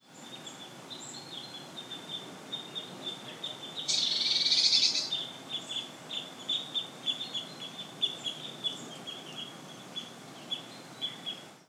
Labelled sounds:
Parrot Crossbill (Loxia pytyopsittacus)
- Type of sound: flight call
- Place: Innertavle östra, Umeå Municipality, Västerbottens län, Sweden
- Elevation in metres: 20
- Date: 2022-09-12 10:00
- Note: Unattended recoding